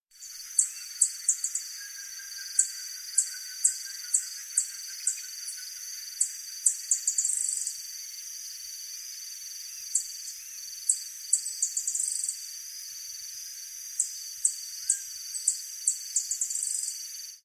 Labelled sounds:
Blue-necked Tanager (Stilpnia cyanicollis)
- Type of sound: song
- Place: Villa Rica Coffee plantations, Pasco, Peru
- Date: 2008-08-02 17:15
- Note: ID certainty 70%. (Archiv. tape 536 side A track 54 seq. A)